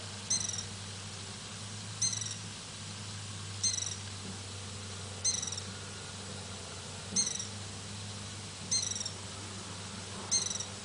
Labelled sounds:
Brazilian Ruby (Clytolaema rubricauda)
- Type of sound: song